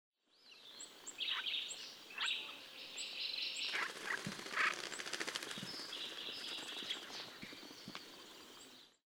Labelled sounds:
Waller's Starling (Onychognathus walleri)
- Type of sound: call
- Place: Plains around Chelinda, Nyika NP, Malawi
- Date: 2017-12-10 16:30